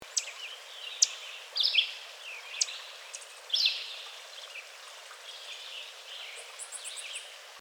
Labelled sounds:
Worm-eating Warbler (Helmitheros vermivorum)
- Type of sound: call
- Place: Steel Creek, Buffalo National River, Madison Co., Arkansas, United States
- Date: 2009-04-26 08:00